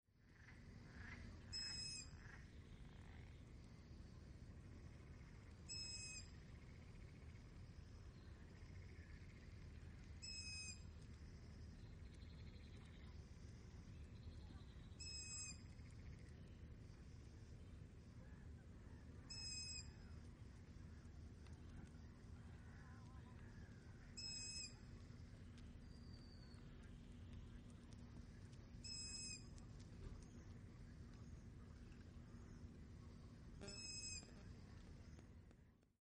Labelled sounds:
Long-eared Owl (Asio otus)
- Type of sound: call
- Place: Noordwaard Polder (near Werkendam), Land van Altena, Noord-Brabant, Netherlands
- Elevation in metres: 0
- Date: 2019-05-31 23:00
- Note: roepend vanuit een bosje